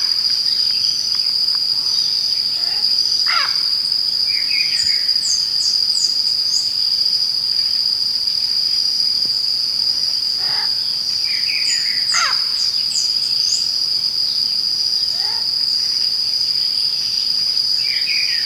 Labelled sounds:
Turquoise-fronted Amazon (Amazona aestiva)
- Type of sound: call